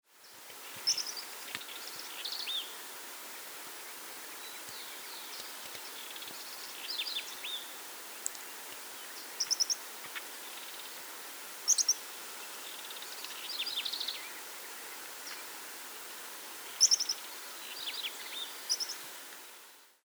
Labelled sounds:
Plain-mantled Tit-Spinetail (Leptasthenura aegithaloides)
- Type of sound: call
- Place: Lagunillas, Chile
- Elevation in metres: 1330
- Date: 2007-09-10 10:00